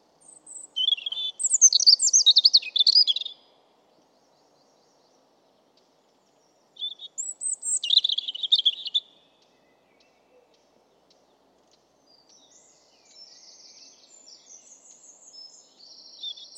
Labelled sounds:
European Robin (Erithacus rubecula)
- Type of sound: song